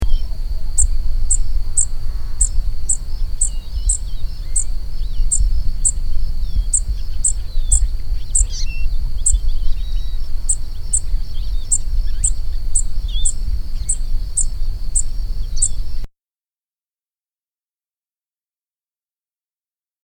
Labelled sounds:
Chipping Sparrow (Spizella passerina)
- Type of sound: call
- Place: San Augustin Etla, camino al bosque, Mexico
- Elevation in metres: 1850
- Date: 2010-06-14
- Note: call from a young bird